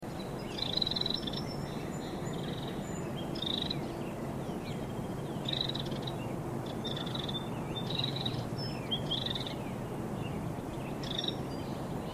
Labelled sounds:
Winter Wren (Troglodytes hiemalis)
- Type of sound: rattle
- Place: Huntingdon Valley, PA, United States
- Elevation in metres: 50
- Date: 2009-03-14